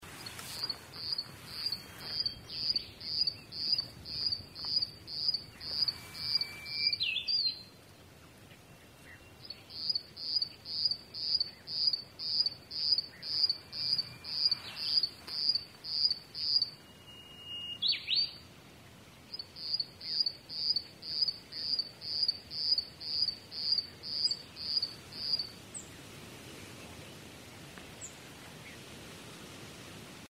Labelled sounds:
Russet Bush Warbler (Locustella mandelli)
- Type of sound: song
- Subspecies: melanorhyncha
- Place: Bamianshan NR, Chenzhou Shi, Hunan Sheng, China
- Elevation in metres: 1500
- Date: 2015-06-16 12:00